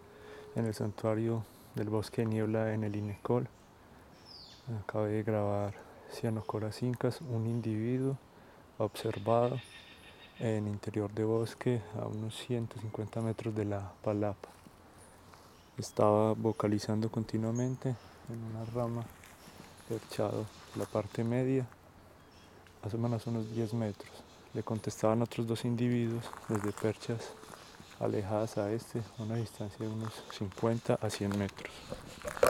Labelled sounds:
Green Jay (Cyanocorax luxuosus)